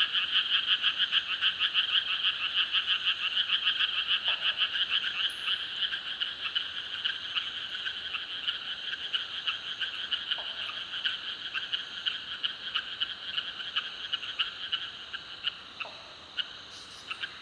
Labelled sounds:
Broad-palmed Frog (Litoria latopalmata)
- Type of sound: advertisement call